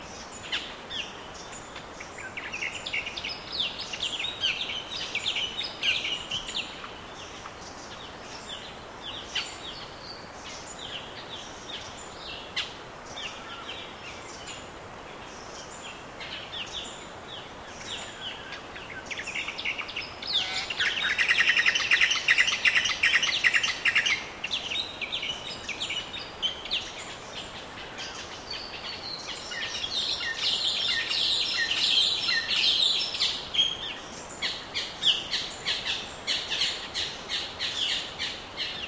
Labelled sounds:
Colombian Mountain Grackle (Macroagelaius subalaris)
- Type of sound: song
- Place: Soatá, Alto Onzaga, Santander, Colombia
- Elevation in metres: 2500
- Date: 2005-10-04 6:55
- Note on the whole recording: Un grupo de al menos 20. Junto con Cacicus leucorhamphus